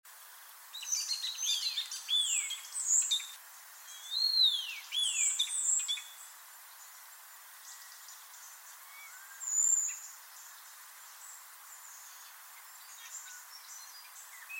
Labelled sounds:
Spotless Starling (Sturnus unicolor)
- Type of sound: mimicry/imitation, song
- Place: Convento Franciscano de Montariol, São Victor, Braga, Portugal
- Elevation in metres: 260
- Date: 2021-09-16 09:25